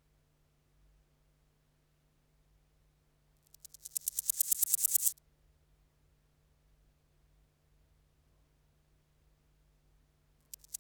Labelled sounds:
Calabrian Gold Grasshopper (Chrysochraon bey-bienkoi)
- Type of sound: calling song